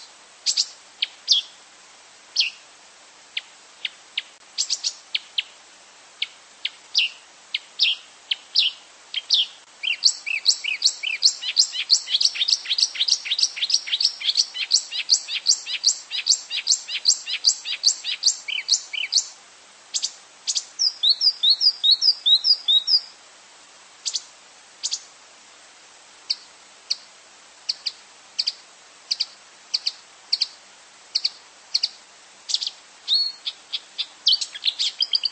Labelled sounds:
Marsh Warbler (Acrocephalus palustris)
- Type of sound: song